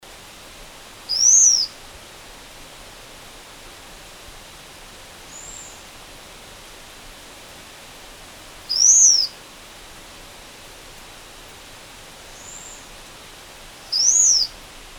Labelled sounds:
Slaty-backed Chat-Tyrant (Ochthoeca cinnamomeiventris)
- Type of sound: song
- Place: Nono-Mindo Road, Pichincha, Ecuador
- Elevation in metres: 2300
- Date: 2010-10-10 08:00